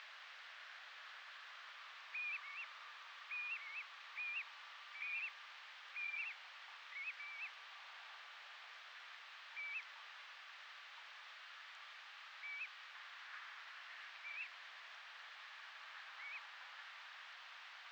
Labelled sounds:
Common Ringed Plover (Charadrius hiaticula)
- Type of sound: nocturnal flight call
- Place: Augan, Morbihan, Bretagne, France
- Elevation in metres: 90
- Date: 2020-08-24 03:00